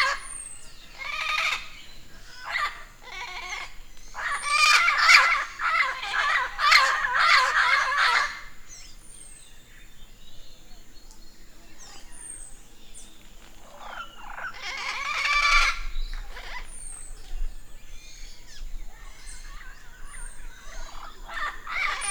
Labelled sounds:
Yellow-crowned Amazon (Amazona ochrocephala)
- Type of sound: song